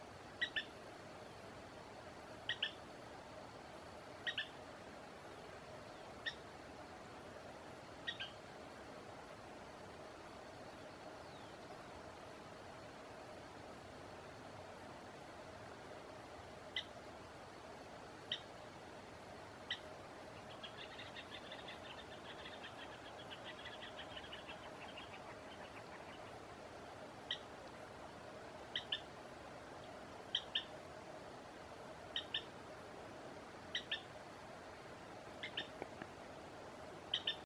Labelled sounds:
Ecuadorian Rail (Rallus aequatorialis)